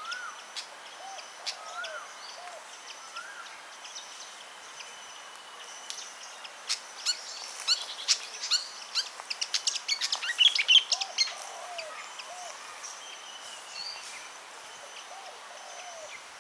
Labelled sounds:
Malaysian Pied Fantail (Rhipidura javanica)
- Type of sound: song